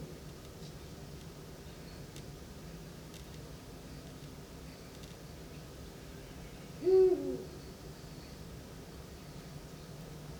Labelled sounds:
Eurasian Eagle-Owl (Bubo bubo)
- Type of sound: song